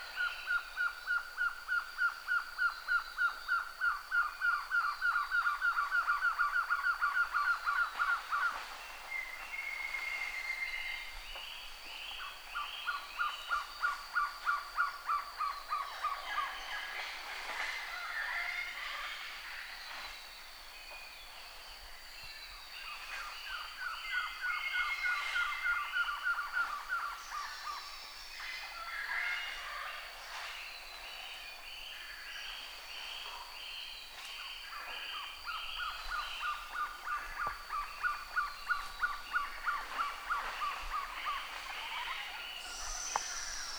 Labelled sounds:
Gartered Trogon (Trogon caligatus)
- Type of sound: song